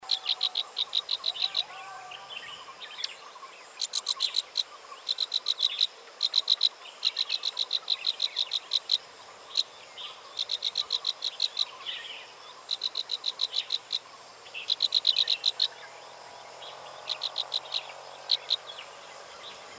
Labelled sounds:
Plain Prinia (Prinia inornata)
- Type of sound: call
- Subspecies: blanfordi
- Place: Khao Yai National Park, Nakhon Ratchasima, Thailand
- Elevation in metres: 750
- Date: 2007-06-18 09:49
- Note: One bird carrying food. There was a fledgling nearby